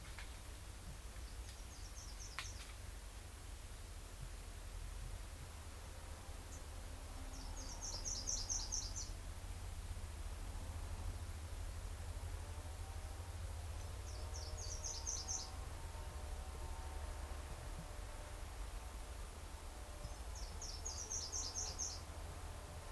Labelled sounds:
Slate-throated Whitestart (Myioborus miniatus)
- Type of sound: song
- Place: San Pedro, San Pedro de los Milagros, Antioquia, Colombia
- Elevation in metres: 2573